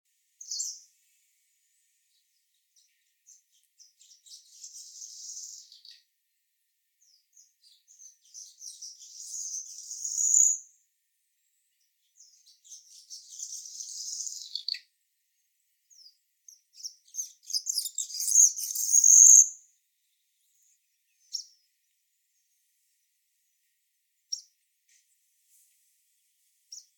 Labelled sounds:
Blue-and-white Swallow (Pygochelidon cyanoleuca)
- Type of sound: song
- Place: Palavecino Municipality (La Mora Cabudare), Palavecino, Lara, Venezuela
- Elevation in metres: 480
- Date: 2024-01-25 10:00